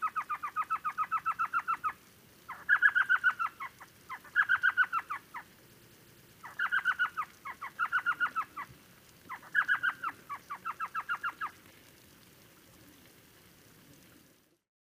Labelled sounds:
Elf Owl (Micrathene whitneyi)
- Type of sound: call